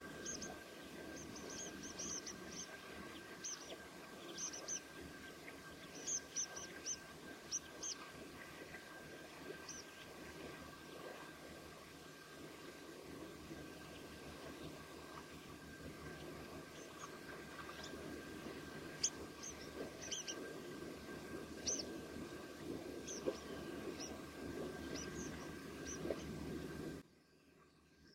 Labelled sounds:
Tree Pipit (Anthus trivialis)
- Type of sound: call
- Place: Landsort, Sweden
- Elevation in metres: 15
- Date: 2012-08-28
- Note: Calls from diurnally migrating birds early morning